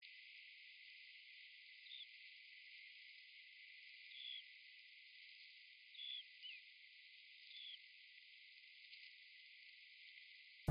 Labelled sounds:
Dunlin (Calidris alpina)
- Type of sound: call
- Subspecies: centralis
- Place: Kazaly District, Kyzylorda Province, Kazakhstan
- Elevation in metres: 90
- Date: 2014-04-30 08:30